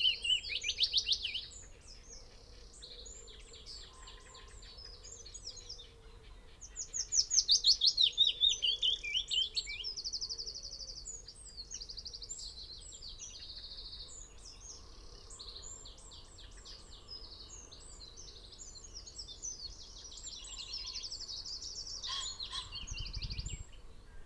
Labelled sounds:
Willow Warbler (Phylloscopus trochilus)